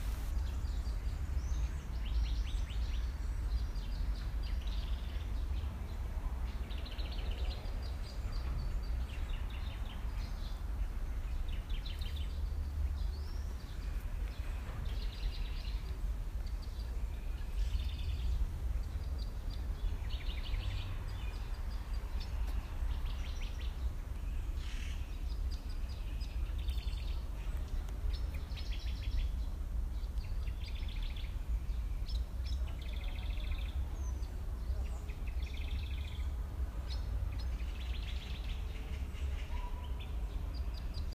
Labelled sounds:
Radde's Warbler (Phylloscopus schwarzi)
- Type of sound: song
- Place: Beijing, Peking University Campus, China
- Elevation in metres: 50
- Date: 2017-05-23 9:39